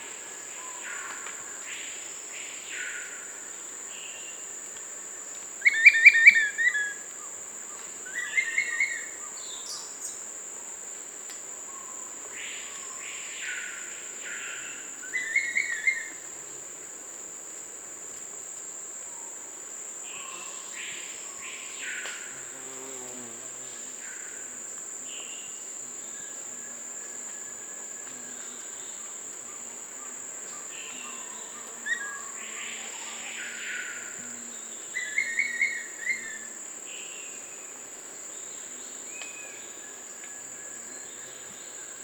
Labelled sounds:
Bright-rumped Attila (Attila spadiceus)
- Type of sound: two different calls